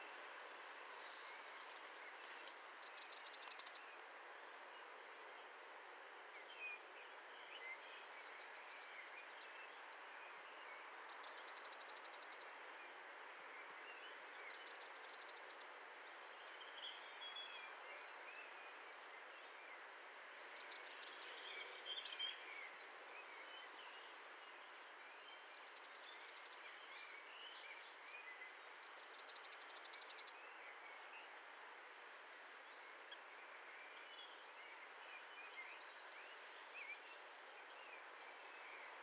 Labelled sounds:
Tree Pipit (Anthus trivialis)